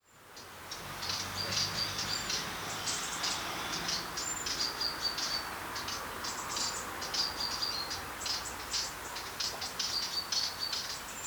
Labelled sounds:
Eurasian Blackcap (Sylvia atricapilla)
- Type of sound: call
- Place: Santiago (near Tavira), Tavira, Faro, Portugal
- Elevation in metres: 10
- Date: 2020-01-07 09:52